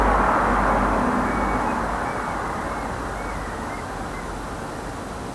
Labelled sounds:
Eurasian Stone-curlew (Burhinus oedicnemus)
- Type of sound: nocturnal flight call
- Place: Massena (near Villeneuve-d'Ascq), Nord, Hauts-de-France, France
- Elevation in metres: 30
- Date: 2022-04-13 00:16